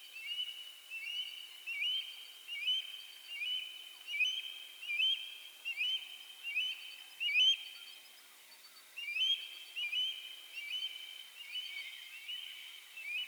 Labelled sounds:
Western Osprey (Pandion haliaetus)
- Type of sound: display flight